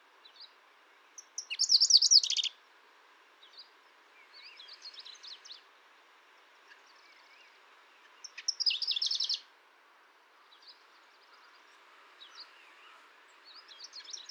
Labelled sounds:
Yellow-streaked Warbler (Phylloscopus armandii)
- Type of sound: song
- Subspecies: perplexus
- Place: Aba Zangzuqiangzuzizhizhou, Mengbi Shan, Sichuan, China
- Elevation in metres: 2740
- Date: 2012-06-04 10:00
- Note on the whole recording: Dense hillside shrubland. Normalised 5dB NR 12dB HP 1200Hz